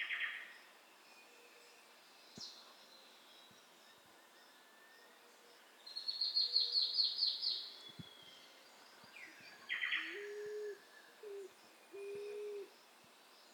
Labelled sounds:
Scaled Pigeon (Patagioenas speciosa)
- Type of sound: song